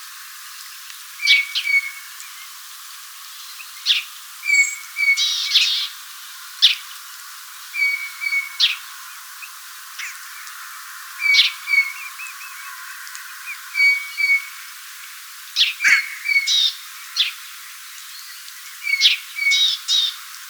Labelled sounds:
Eurasian Bullfinch (Pyrrhula pyrrhula)
- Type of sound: call